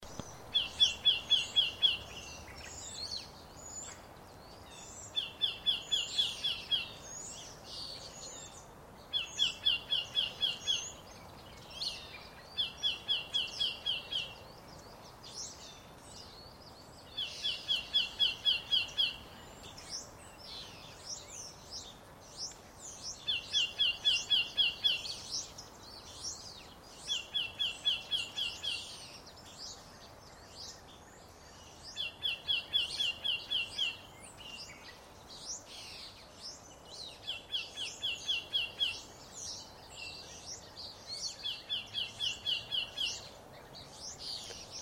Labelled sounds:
Black-collared Apalis (Oreolais pulcher)
- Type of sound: call, song
- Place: Nairobi, Nairobi, Kenya
- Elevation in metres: 1700
- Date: 2013-01-06 11:00
- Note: Same bird as in XC120191. Common in Nairobi protected forests and in gardens